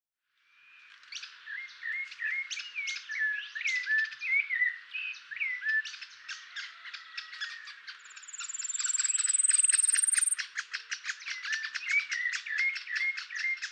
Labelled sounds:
Rufous-bellied Thrush (Turdus rufiventris)
- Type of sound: song
- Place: Potreros de Yala, Jujuy, Argentina
- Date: 2013-10-19 08:00
- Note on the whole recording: ID certainty 90%. Also: Brown-capped Redstart